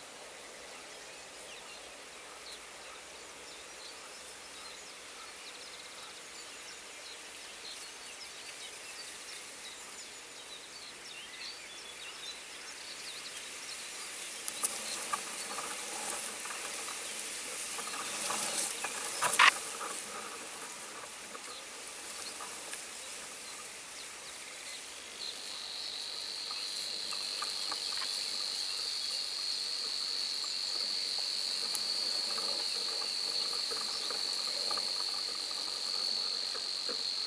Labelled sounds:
Savi's Warbler (Locustella luscinioides)